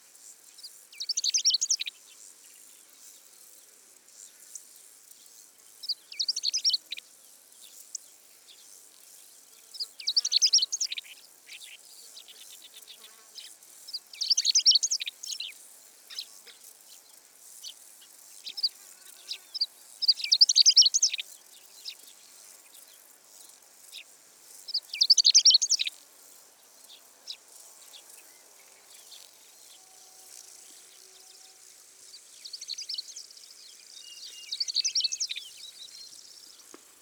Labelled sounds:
Chestnut-eared Bunting (Emberiza fucata)
- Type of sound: song
- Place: Torma Lake, Buryatia, Russian Federation
- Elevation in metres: 550
- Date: 2019-06-24 10:30